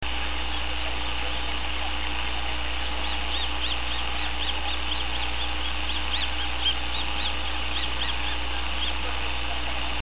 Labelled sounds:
Roadside Hawk (Rupornis magnirostris)
- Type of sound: flight call
- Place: Parque Nacional do Catimbau, Buíque, state of Pernambuco, Brazil
- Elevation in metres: 800
- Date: 2006-08-27 8:33